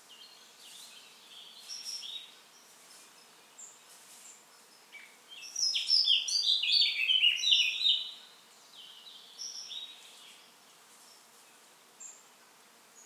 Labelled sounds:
Eurasian Blackcap (Sylvia atricapilla)
- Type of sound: song